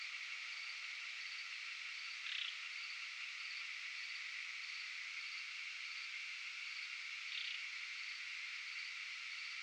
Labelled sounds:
Baillon's Crake (Zapornia pusilla)
- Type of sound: nocturnal flight call
- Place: Augan, Morbihan, Bretagne, France
- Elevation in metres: 90
- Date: 2020-05-07 02:00